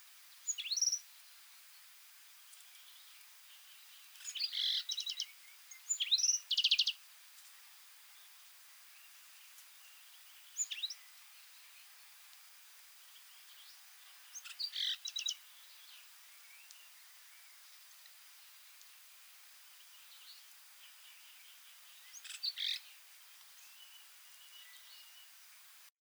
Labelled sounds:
Black-throated Sparrow (Amphispiza bilineata)
- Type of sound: song